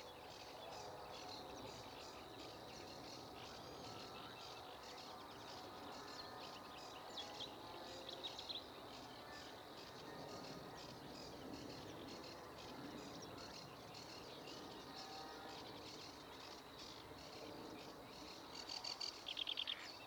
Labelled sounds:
Cetti's Warbler (Cettia cetti)
- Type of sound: song